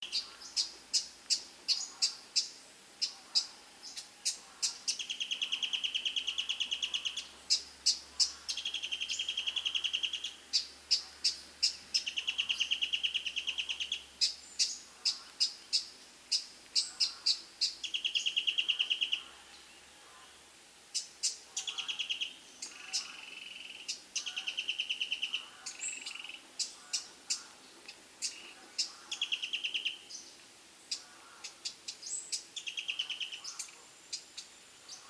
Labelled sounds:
Trilling Gnatwren (Ramphocaenus melanurus)
- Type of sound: song
- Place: Timbó, Santa Catarina, Brazil
- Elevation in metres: 400
- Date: 2013-04-14 07:41